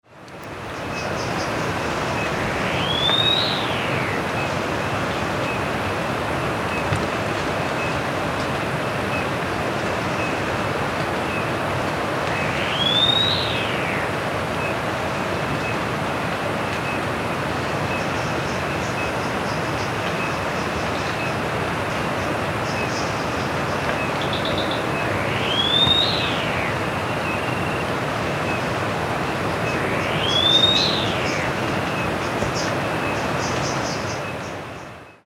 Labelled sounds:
Swallow-tailed Nightjar (Uropsalis segmentata)
- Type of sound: song
- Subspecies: segmentata
- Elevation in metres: 2100
- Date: 1996-08-25 20:45